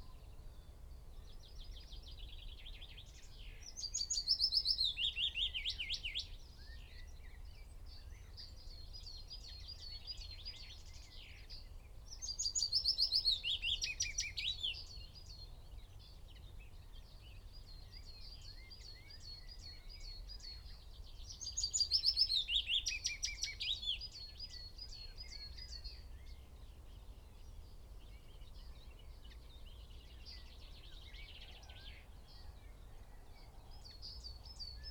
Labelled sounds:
Willow Warbler (Phylloscopus trochilus)
- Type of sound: song